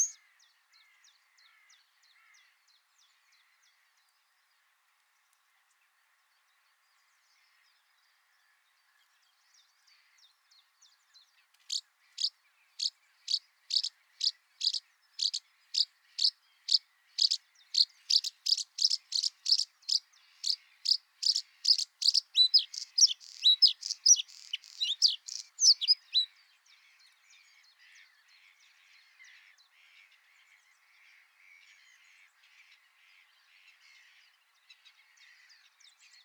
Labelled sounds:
Bluethroat (Luscinia svecica)
- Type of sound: song